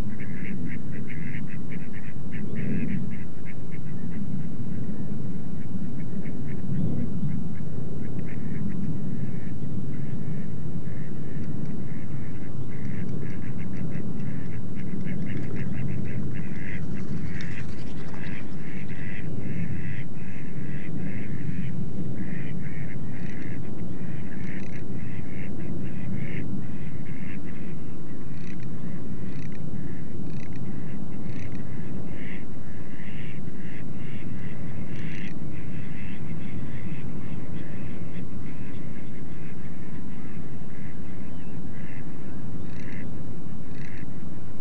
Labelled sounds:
Garganey (Spatula querquedula)
- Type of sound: nocturnal flight call